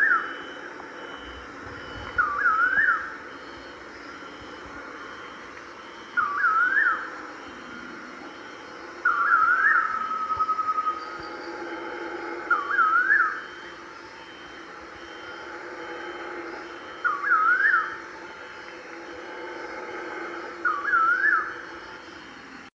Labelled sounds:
Silky-tailed Nightjar (Antrostomus sericocaudatus)
- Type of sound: song